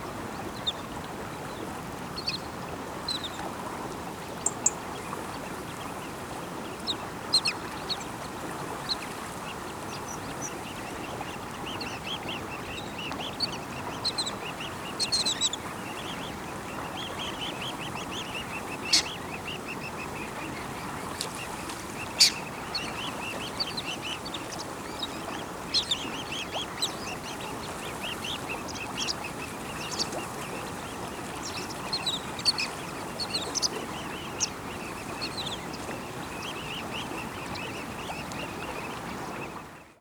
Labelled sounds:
Red Phalarope (Phalaropus fulicarius)